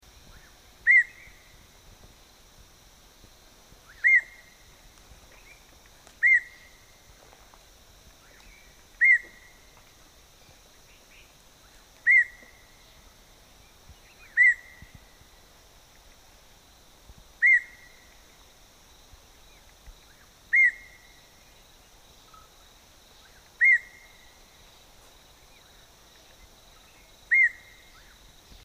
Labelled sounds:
Rusty-cheeked Scimitar Babbler (Pomatorhinus erythrogenys)
- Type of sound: call
- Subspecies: imberbis
- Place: Yay Aye Forest Reserve, near Kalau, Myanmar
- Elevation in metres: 1425
- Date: 2011-01-20 16:50